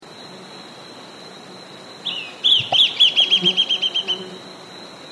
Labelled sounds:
Red-billed Tyrannulet (Zimmerius cinereicapilla)
- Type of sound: Call
- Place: Chalalan; Madidi NP, La Paz, Bolivia
- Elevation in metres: 350
- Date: 1998-02-16 7:17
- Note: Only the second record for Bolivia. Identified by Bret Whitney, who made the first observation in the country. LNS #100662